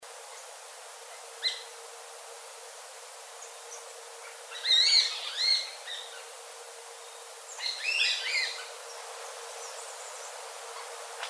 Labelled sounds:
Scimitar-winged Piha (Lipaugus uropygialis)
- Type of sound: call
- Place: Megantoni Camp 3, Peru
- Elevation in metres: 2100
- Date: 2004-05-11 8:30
- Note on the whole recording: A group of three birds giving vocalizations in response to playback. Unsolicited vocalizations were similar